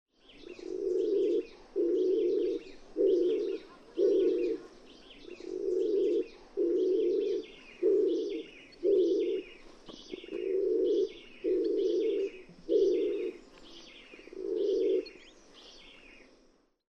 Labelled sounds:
Dusky Turtle Dove (Streptopelia lugens)
- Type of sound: song
- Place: Ruhija, Bwindi Impenetrable Forest, Kisoro, Western Region, Uganda
- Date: 2022-06-28 12:00